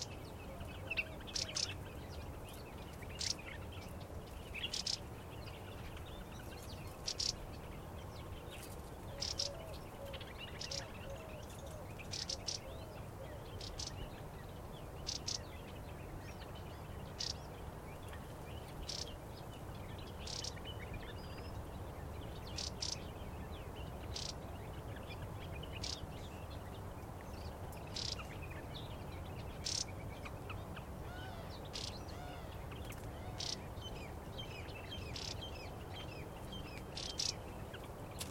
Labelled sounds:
Delicate Prinia (Prinia lepida)
- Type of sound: call